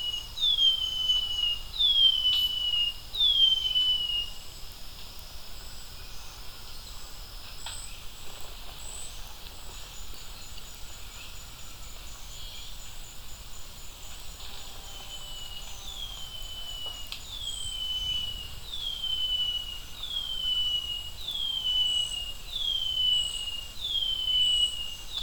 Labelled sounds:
Brown-headed Greenlet (Hylophilus brunneiceps)
- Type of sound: song